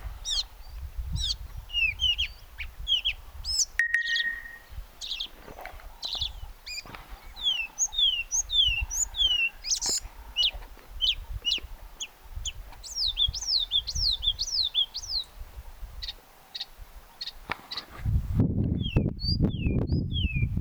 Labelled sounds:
Kalahari Scrub Robin (Cercotrichas paena)